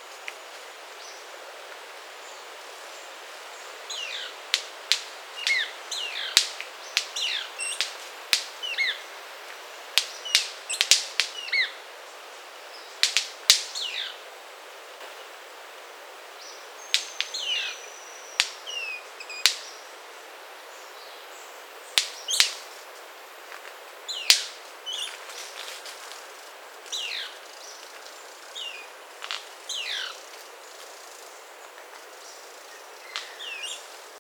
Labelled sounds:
Golden-collared Manakin (Manacus vitellinus)
- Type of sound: lekking